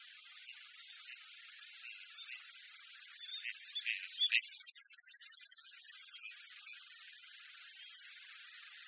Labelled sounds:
Gadwall (Mareca strepera)
- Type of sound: nocturnal flight call
- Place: Bremerhaven, Bremen, Germany
- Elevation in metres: 10
- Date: 2021-10-24 02:00
- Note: incl. wing beats